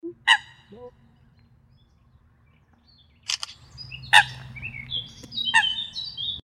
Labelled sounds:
Eurasian Coot (Fulica atra)
- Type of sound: call
- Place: Gmina Pszczyna (near Poręba), pszczyński, śląskie, Poland
- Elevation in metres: 260
- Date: 2017-07-18 09:00
- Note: Habitat: Small pond near the lake